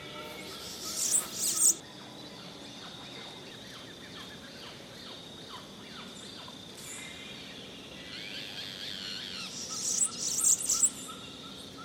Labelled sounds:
Bananaquit (Coereba flaveola)
- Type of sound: song
- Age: adult
- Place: Caturaí-Goiás Rio dos peixes, Brazil
- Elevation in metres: 700
- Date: 2023-05-25 7:49
- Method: in the hand